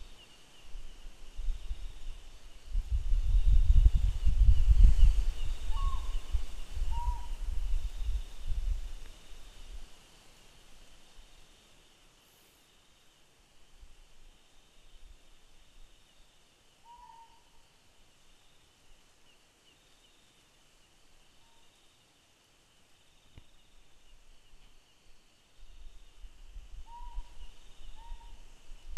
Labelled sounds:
Rinjani Scops Owl (Otus jolandae)
- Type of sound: song